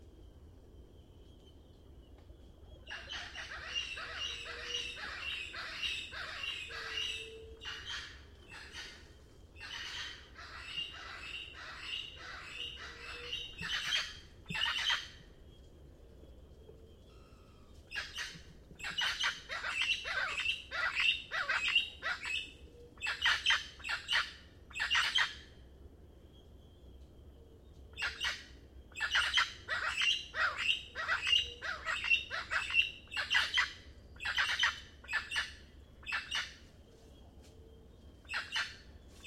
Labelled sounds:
Red-lored Amazon (Amazona autumnalis)
- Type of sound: song
- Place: Ixhuatlan del Sureste, Veracruz, Mexico
- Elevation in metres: 30
- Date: 2016-06-02 08:00